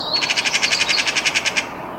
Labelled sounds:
Eurasian Magpie (Pica pica)
- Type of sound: call
- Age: adult
- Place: Arrondissement Antwerpen (near Antwerpen), Antwerpen, Vlaams Gewest, Belgium
- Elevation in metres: 10
- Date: 2019-02-20